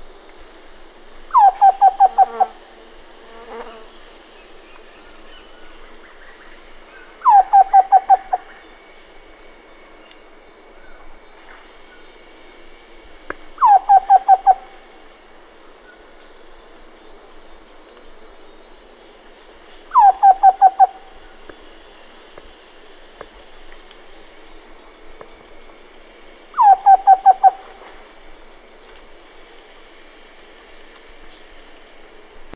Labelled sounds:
Amazonian Antpitta (Hylopezus berlepschi)
- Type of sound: alarme